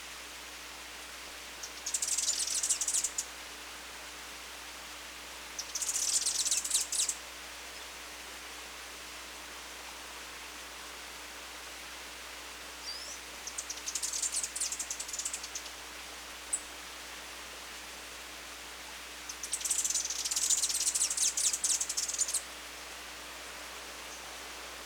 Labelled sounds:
Superciliaried Hemispingus (Thlypopsis superciliaris)
- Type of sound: song